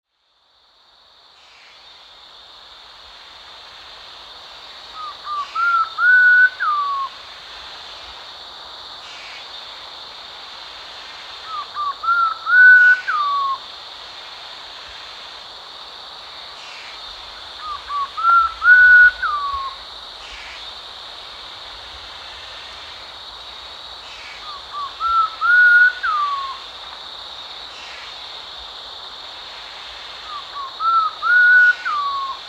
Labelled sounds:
Black-throated Wren-Babbler (Turdinus atrigularis)
- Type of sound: song
- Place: Danum Valley, Sabah, Borneo, Malaysia
- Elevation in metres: 240